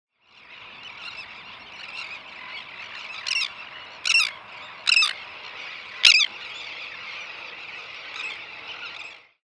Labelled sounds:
Elegant Tern (Thalasseus elegans)
- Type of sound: flight call
- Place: Bolsa Chica Ecological Preserve, Huntington Beach, Orange County, California, United States
- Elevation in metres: 0
- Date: 2015-04-09 09:29
- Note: several birds flying to colony